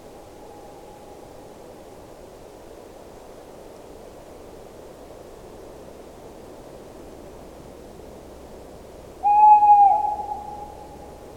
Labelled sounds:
Tawny Owl (Strix aluco)